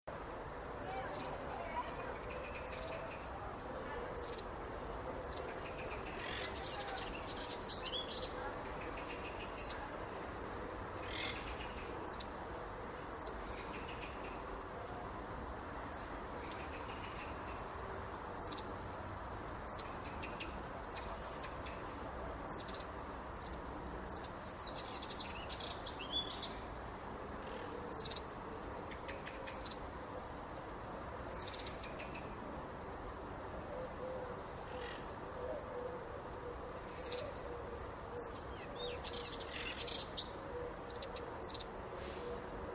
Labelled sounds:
Long-tailed Tit (Aegithalos caudatus)
- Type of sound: call
- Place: Jardí Botànic de la Universitat de València, Comunidad Valenciana, Spain
- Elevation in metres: 20
- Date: 2019-06-23 18:52